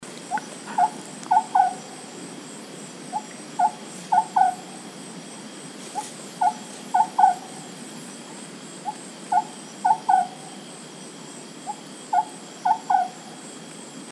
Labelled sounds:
Oriental Scops Owl (Otus sunia)
- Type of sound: song
- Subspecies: distans
- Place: Tmat Boey, Preah Vihear Province, Cambodia
- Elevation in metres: 70
- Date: 2013-03-08 05:10